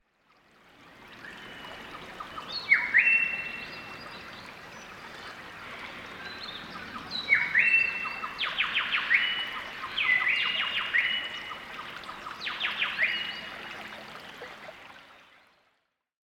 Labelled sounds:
Grey Shrikethrush (Colluricincla harmonica)
- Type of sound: song
- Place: Darlington Point, New South Wales, Australia
- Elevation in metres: 130
- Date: 2013-10-17 12:30